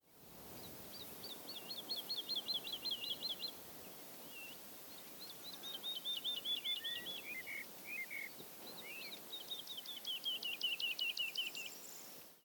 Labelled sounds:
Woodlark (Lullula arborea)
- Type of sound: song
- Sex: male
- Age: adult
- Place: Tierra de Trujillo (near Santa Marta de Magasca), Cáceres, Extremadura, Spain
- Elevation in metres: 420
- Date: 2022-04-02 10:00